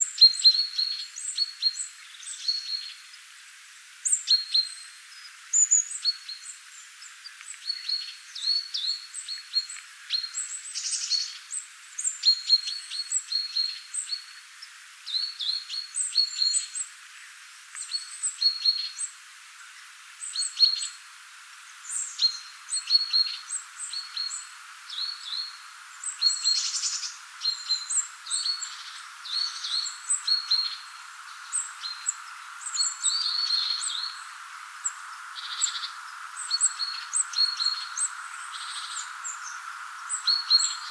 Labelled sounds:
Great Tit (Parus major)
- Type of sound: call
- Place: Augsburg, Siebentischwald, (EHW), Germany
- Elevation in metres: 500
- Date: 2014-01-12